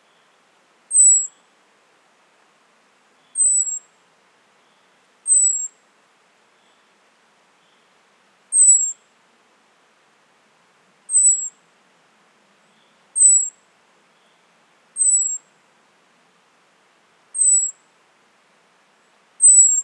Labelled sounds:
European Robin (Erithacus rubecula)
- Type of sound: alarm call